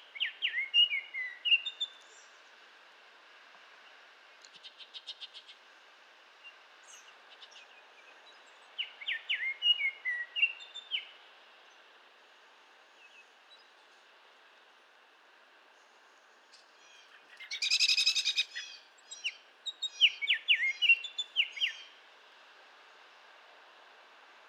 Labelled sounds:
Baltimore Oriole (Icterus galbula)